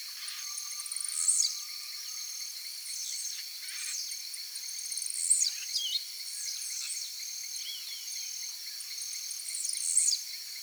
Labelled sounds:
Blue-black Grassquit (Volatinia jacarina)